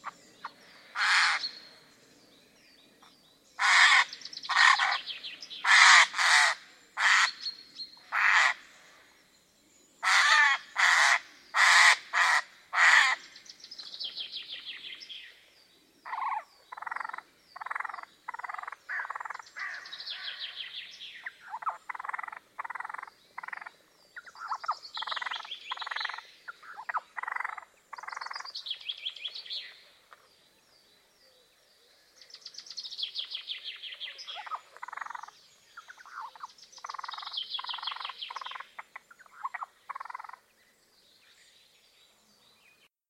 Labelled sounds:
Eurasian Jay (Garrulus glandarius)
- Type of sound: alarm call